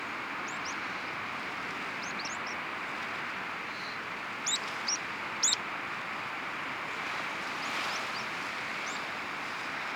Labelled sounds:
European Rock Pipit (Anthus petrosus)
- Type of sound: flight call
- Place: Île-de-Sein, Finistère, Bretagne, France
- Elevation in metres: 0
- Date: 2019-10-09 09:00